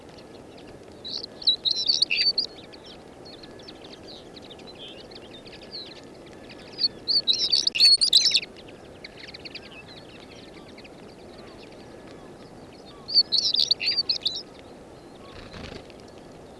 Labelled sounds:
European Stonechat (Saxicola rubicola)
- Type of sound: song
- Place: Arrondissement de Quimper (near Plogoff), Finistere, Brittany, France
- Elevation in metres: 50
- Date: 2024-04-03 08:30